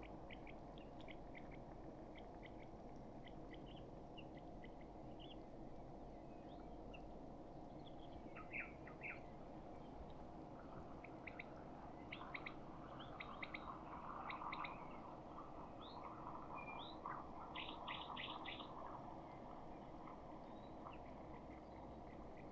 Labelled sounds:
Common Quail (Coturnix coturnix)
- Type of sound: song